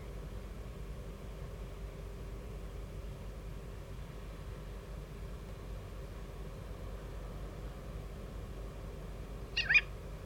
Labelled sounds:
Gull-billed Tern (Gelochelidon nilotica)
- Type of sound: nocturnal flight call